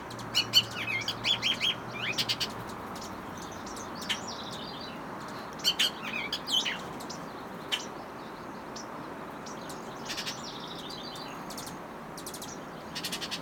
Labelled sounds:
Bullock's Oriole (Icterus bullockii)
- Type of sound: call
- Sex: male
- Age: adult
- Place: Lyons, Boulder County, Colorado, United States
- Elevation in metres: 1700
- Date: 2020-05-07 18:25
- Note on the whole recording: natural vocalization, "chuck da duck"